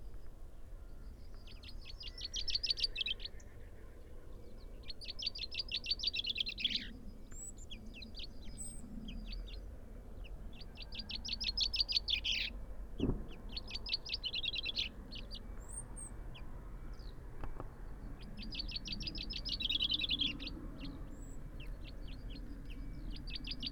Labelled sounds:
Common Chaffinch (Fringilla coelebs)
- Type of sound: song